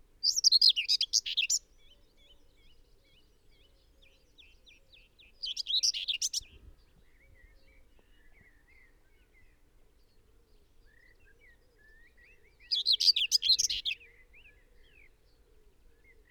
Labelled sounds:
Common Whitethroat (Curruca communis)
- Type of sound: song